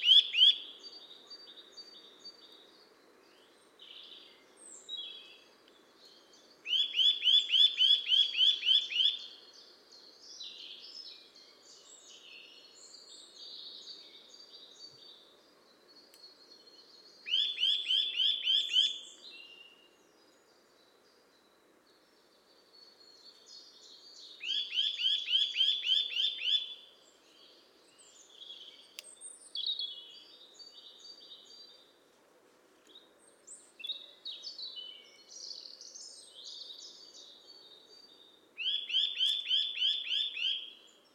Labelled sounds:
Eurasian Nuthatch (Sitta europaea)
- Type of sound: song